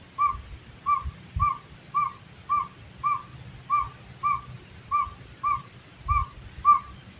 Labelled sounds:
Mountain Pygmy Owl (Glaucidium gnoma)
- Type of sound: song
- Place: Camino a Los Humeros, Mexico
- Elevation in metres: 2800
- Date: 2021-05-09 05:30